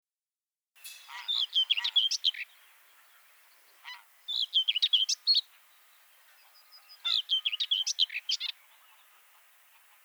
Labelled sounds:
Common Whitethroat (Curruca communis)
- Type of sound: song
- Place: Kiesgrube Th., near Thaining, Landsberg am Lech, Oberbayern, Bayern, Germany
- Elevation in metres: 700
- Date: 2019-07-09 09:42